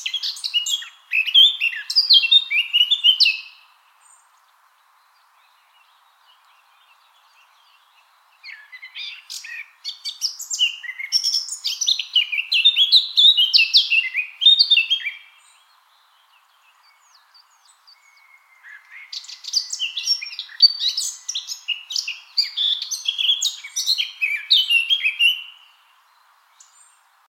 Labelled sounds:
Eurasian Blackcap (Sylvia atricapilla)
- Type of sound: song